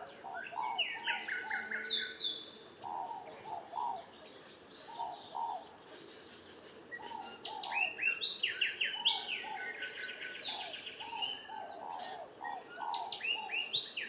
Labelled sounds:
Inca Dove (Columbina inca)